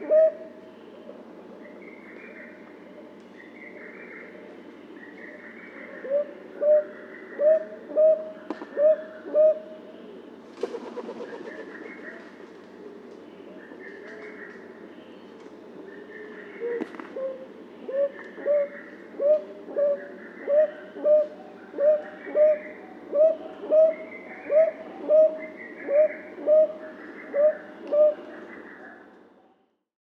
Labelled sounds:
Northern Boobook (Ninox japonica)
- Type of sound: song